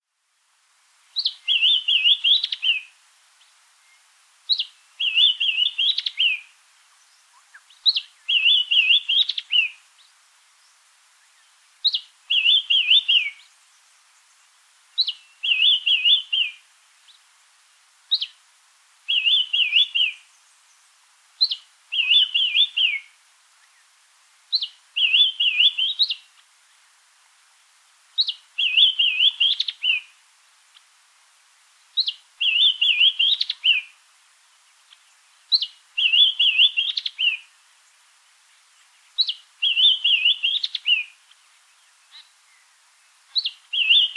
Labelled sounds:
White-browed Scrub Robin (Cercotrichas leucophrys)
- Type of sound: song
- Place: Bathurst, South Africa
- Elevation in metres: 260
- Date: 2018-09-01 08:28